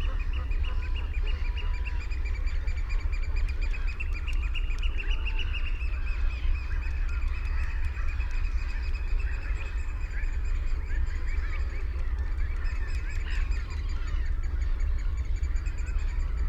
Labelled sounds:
Black-headed Gull (Chroicocephalus ridibundus)